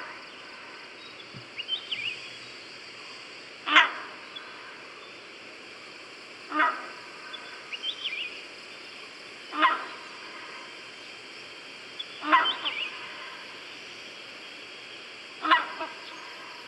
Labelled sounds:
Rhinoceros Hornbill (Buceros rhinoceros)
- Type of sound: call